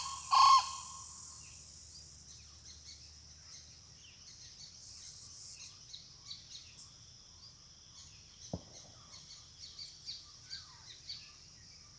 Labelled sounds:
Blue-winged Kookaburra (Dacelo leachii)